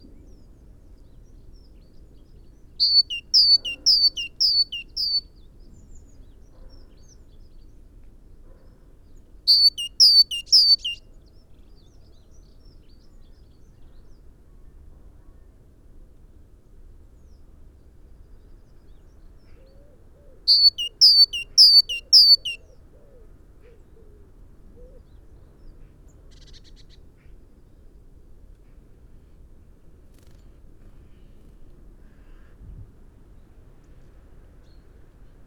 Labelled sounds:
Great Tit (Parus major)
- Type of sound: song
- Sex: male
- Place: Ryedale District (near Weaverthorpe), North Yorkshire, England, United Kingdom
- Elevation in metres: 110
- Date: 2014-03-08 07:31
- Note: Great tit song ... not filtered ... parabolic ... windy